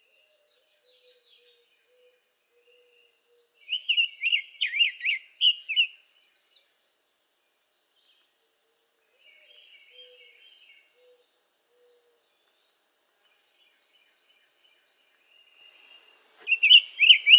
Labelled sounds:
Summer Tanager (Piranga rubra)
- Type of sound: subsong